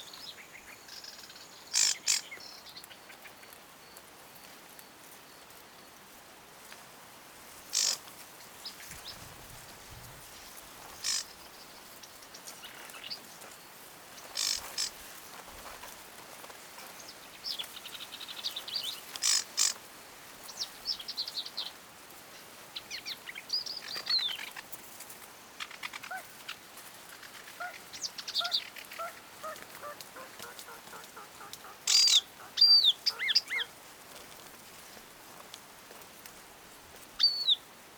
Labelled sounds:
Paddyfield Warbler (Acrocephalus agricola)